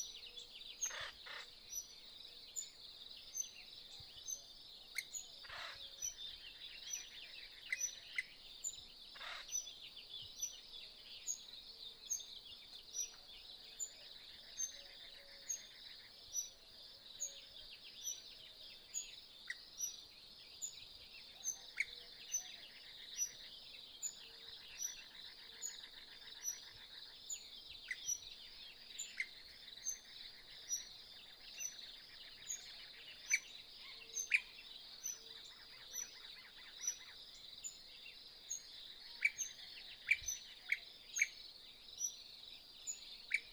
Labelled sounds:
Brown-crested Flycatcher (Myiarchus tyrannulus)